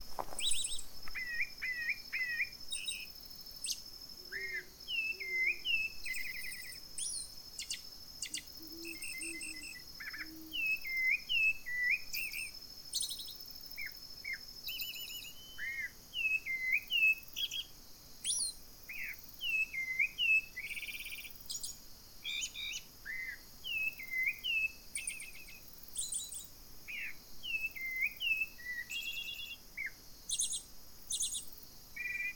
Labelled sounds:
Rufous-bellied Thrush (Turdus rufiventris)
- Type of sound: song
- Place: Botucatu, São Paulo, Brazil
- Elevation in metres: 850
- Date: 2018-06-13 17:30